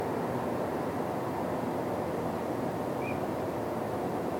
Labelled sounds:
Eurasian Teal (Anas crecca)
- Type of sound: nocturnal flight call
- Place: Saint-Ouen, commune française de la Seine-Saint-Denis, France
- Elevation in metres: 40
- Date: 2022-03-09 00:00